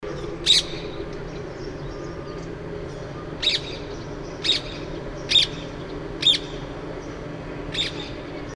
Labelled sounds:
Rose-ringed Parakeet (Psittacula krameri)
- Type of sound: call
- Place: Kentrikos Tomeas Athinon (near Athina), Attica, Attica, Greece
- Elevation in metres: 90
- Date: 2017-03-16 07:00